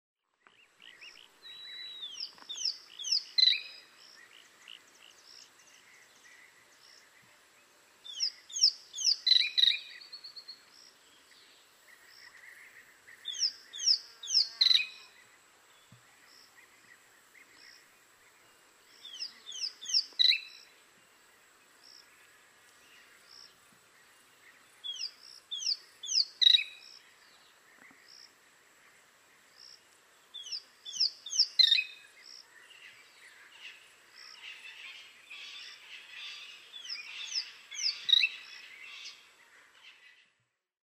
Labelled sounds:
Rattling Cisticola (Cisticola chiniana)
- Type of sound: song
- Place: Cheetah Inn area, Hoedspruit, Limpopo, South Africa
- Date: 2013-02-11 07:00